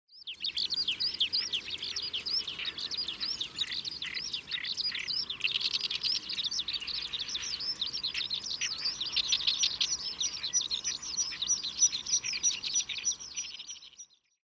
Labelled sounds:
Eurasian Skylark (Alauda arvensis)
- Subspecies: japonica